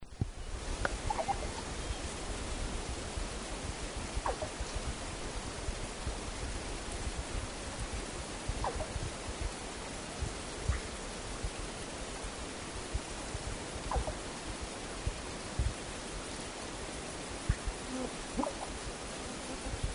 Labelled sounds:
Chestnut-headed Oropendola (Psarocolius wagleri)
- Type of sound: begging call
- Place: Nueva Segovia, Nicaragua
- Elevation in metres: 1700
- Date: 2014-03-19 11:00